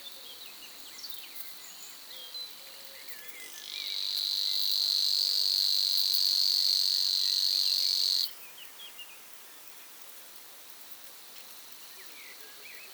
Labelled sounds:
Savi's Warbler (Locustella luscinioides)